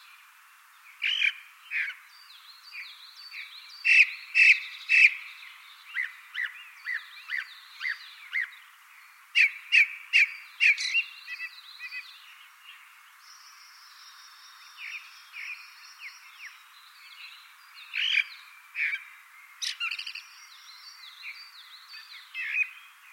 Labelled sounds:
Ring Ouzel (Turdus torquatus)
- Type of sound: song